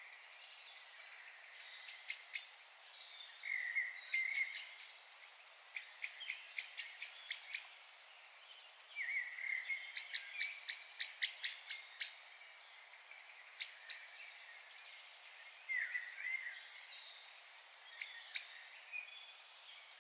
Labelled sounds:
Song Thrush (Turdus philomelos)